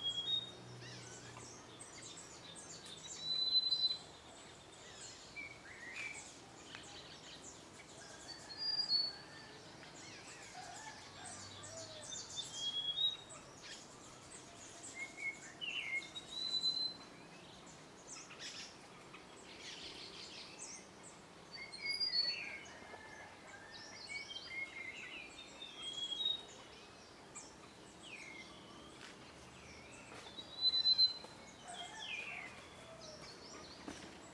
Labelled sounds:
Mountain Tailorbird (Phyllergates cucullatus)
- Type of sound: song